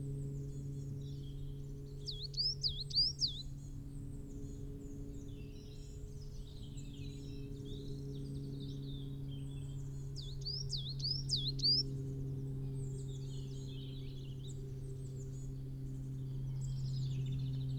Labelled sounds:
Coal Tit (Periparus ater)
- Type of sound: call, song
- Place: Ryedale District (near West Lutton), North Yorkshire, England, United Kingdom
- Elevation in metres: 100
- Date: 2017-01-20 08:32
- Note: Coal tit calls ... not filtered ... parabolic ... background noise